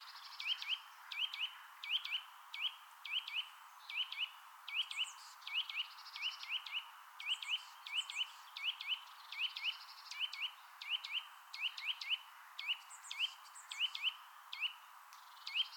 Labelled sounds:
Eurasian Nuthatch (Sitta europaea)
- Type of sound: call
- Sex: male
- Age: adult
- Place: Great Britain (near Camelon), Falkirk, Scotland, United Kingdom
- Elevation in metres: 30
- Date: 2021-03-15 16:23